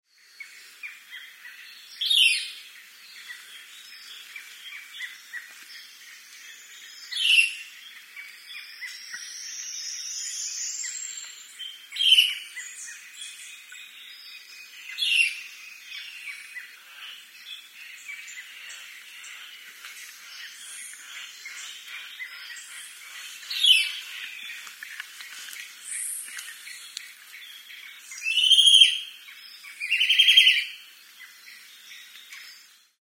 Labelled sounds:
Spotted Woodcreeper (Xiphorhynchus erythropygius)
- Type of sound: call, song
- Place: Reserva Las Tangaras, Mindo, Pichincha, Ecuador
- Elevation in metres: 1400
- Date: 2013-12-17 06:16
- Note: One individual foraging. Habitat: primary forest